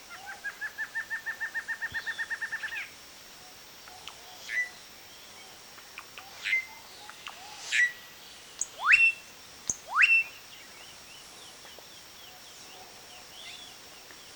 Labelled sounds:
Melodious Blackbird (Dives dives)